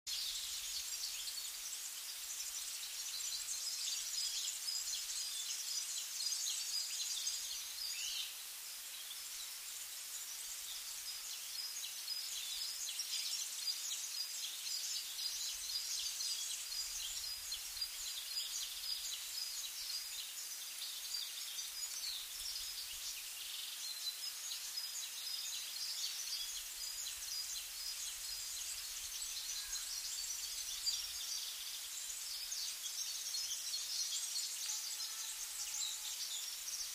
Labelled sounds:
European Serin (Serinus serinus)
- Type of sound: song
- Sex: male
- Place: arroyo algarbe, hinojos, huelva, andalucía, Spain
- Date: 2016-01-26
- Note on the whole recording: Songscape de varios machos de serín verdecillo delimitando sus territorios entre otras especies. Grabado en un bosquete isla de árboles hornamentales que quedó en estado asilvestrado tras fracasar el hotel rural al que pertenecía. Cerca hay un arroyo bordeado de zarzas y álamos blancos que hace de linde entre un trigal y un olivar